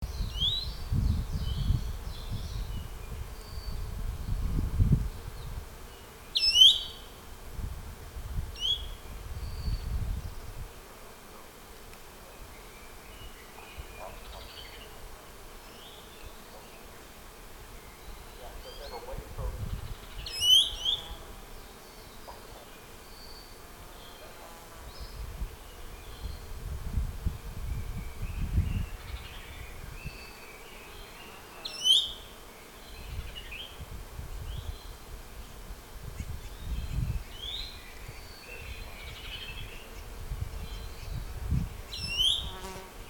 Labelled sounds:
Iiwi (Drepanis coccinea)
- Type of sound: call
- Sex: male
- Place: United States Hakalau NWR, E slope Mauna Kea, Hawai'i (Big Island), HA, United States
- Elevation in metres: 1850
- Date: 2010-06-16 10:30